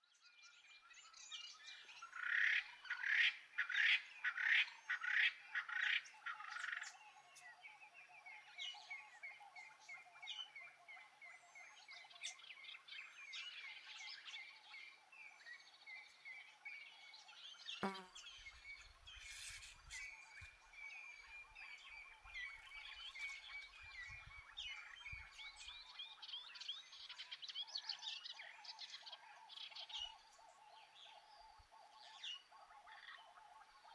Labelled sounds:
Double-spurred Spurfowl (Pternistis bicalcaratus)
- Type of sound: song
- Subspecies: bicalcaratus
- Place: Ngalou, Palmarin, Fatick, Senegal
- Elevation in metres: 2
- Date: 2015-11-27 18:30